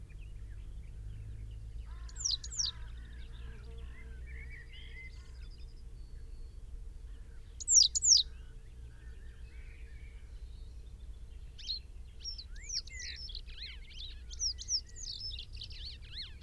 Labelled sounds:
Western Yellow Wagtail (Motacilla flava)
- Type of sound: call
- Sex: male
- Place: Ryedale District (near Helperthorpe), North Yorkshire, England, United Kingdom
- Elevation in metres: 80
- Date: 2013-06-09 08:20
- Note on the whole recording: Yellow wagtail calls ... not filtered ... parabolic